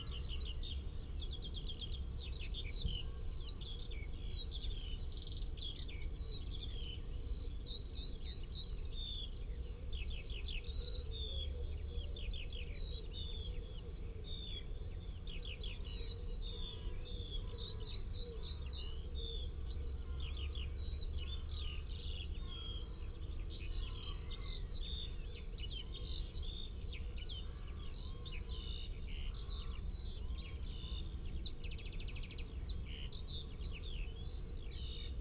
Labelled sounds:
Eurasian Skylark (Alauda arvensis)
- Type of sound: song